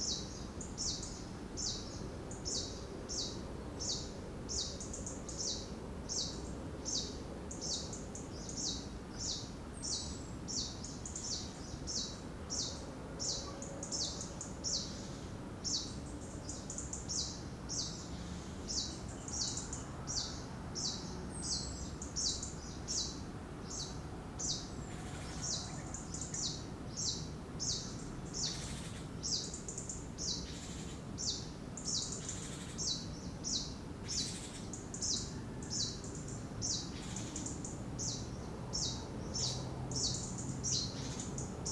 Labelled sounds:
Greenish Warbler (Phylloscopus trochiloides)
- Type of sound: call